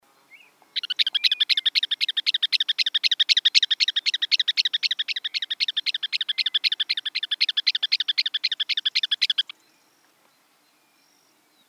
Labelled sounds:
Campo Miner (Geositta poeciloptera)
- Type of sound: song
- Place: Parque Nacional Serra da Canastra, São Roque de Minas, MG, Brazil
- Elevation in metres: 1350
- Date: 2002-10-31 08:06
- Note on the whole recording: Upland grassland. This bird sang several times from on top of an anthill c. 40 m away and then did a long display flight, landing on another anthill c. 150 m away